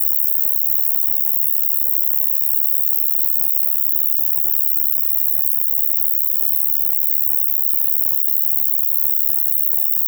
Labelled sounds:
Roesel’s Bush-cricket (Roeseliana roeselii)
- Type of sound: calling song